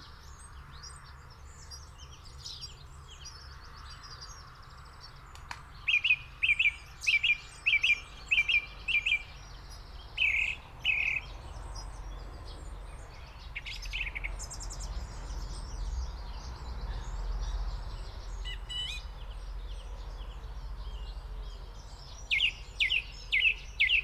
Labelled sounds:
Song Thrush (Turdus philomelos)
- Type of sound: song